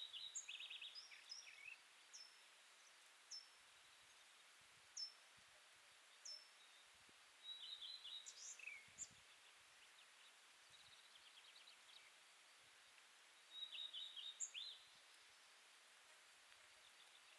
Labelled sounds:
Common Redstart (Phoenicurus phoenicurus)